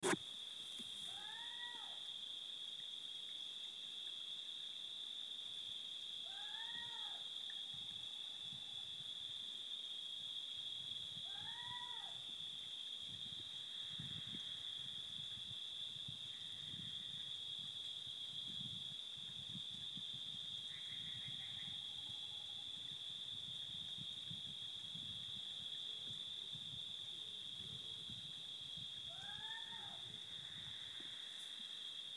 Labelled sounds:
Mottled Owl (Strix virgata)
- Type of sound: call
- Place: Colombia Reserva ProAves - El Dorado, Santa Marta, Magdalena, Colombia
- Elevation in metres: 1950
- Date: 2013-01-21 20:52